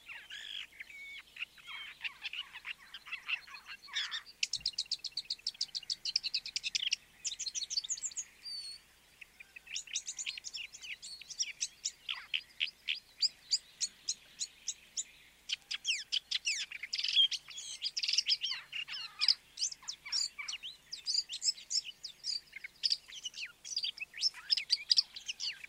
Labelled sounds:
Red-backed Shrike (Lanius collurio)